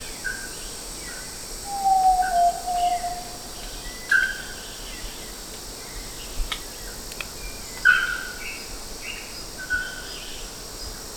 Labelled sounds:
Yellow-legged Tinamou (Crypturellus noctivagus)
- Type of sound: song
- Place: Juquitiba, Juquitiba, São Paulo, Brazil
- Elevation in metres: 700
- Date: 2019-10-11 10:20